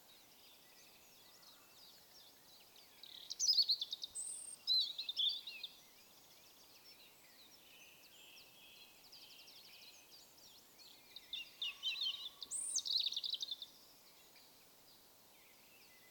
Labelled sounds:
European Robin (Erithacus rubecula)
- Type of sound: song